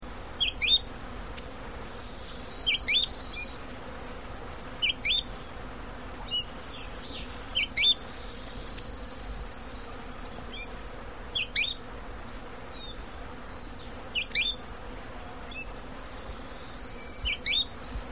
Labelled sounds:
Sooty-fronted Spinetail (Synallaxis frontalis)
- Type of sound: song
- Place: Along road down to the Río Khatu; near Inquisivi, La Paz 2050 -, Bolivia
- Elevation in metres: 2900
- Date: 1993-12-28 10:30